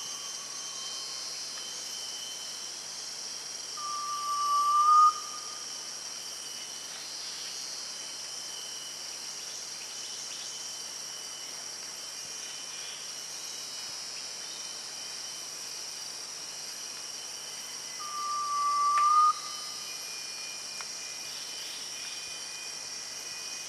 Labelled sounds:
Garnet Pitta (Erythropitta granatina)
- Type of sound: song